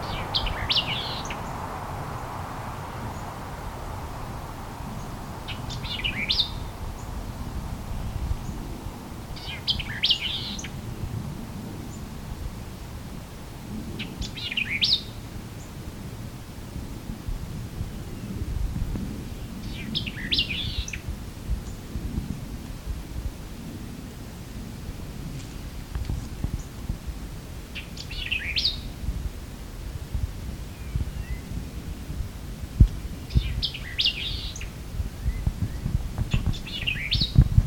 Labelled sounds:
White-eyed Vireo (Vireo griseus)
- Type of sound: song